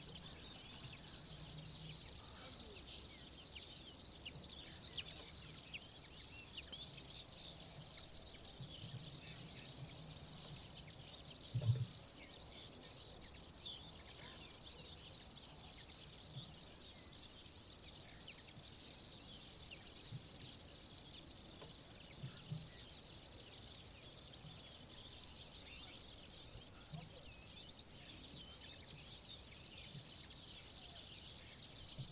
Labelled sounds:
European Serin (Serinus serinus)
- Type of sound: call